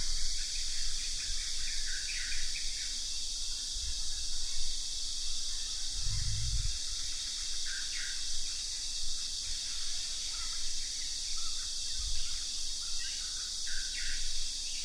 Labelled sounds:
White-bearded Greenbul (Criniger ndussumensis)
- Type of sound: song